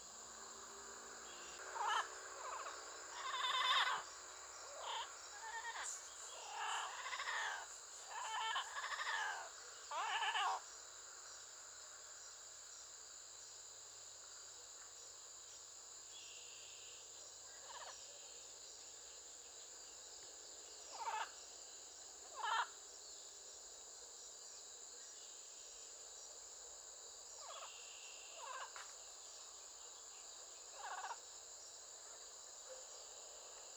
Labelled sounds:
Yellow-headed Amazon (Amazona oratrix)
- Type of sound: call